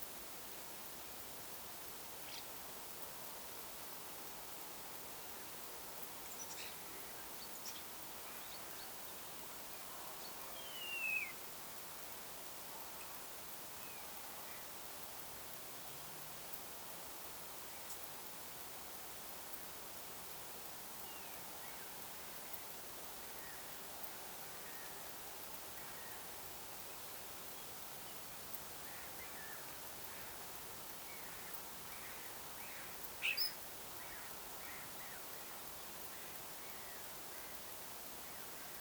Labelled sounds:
Common Starling (Sturnus vulgaris)